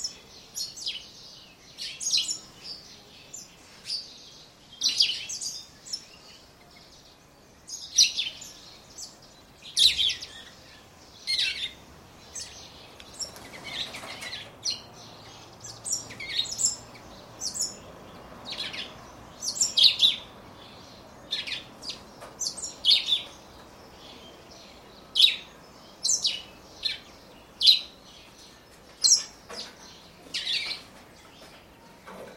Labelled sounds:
Kenya Sparrow (Passer rufocinctus)
- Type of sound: call, song
- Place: Nyari, Nairobi, Kenya
- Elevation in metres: 1700
- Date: 2013-03-19 07:30